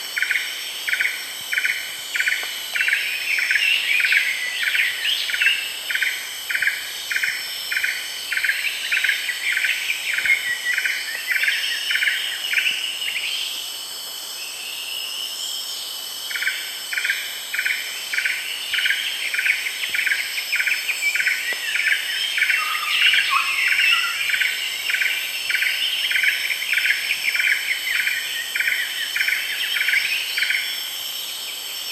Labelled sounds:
Blue-eared Barbet (Psilopogon duvaucelii)
- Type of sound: song